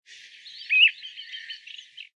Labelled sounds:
Common Ringed Plover (Charadrius hiaticula)
- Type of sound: flight call
- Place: Lauwersmeer, Friesland, Netherlands
- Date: 2008-05-11 07:30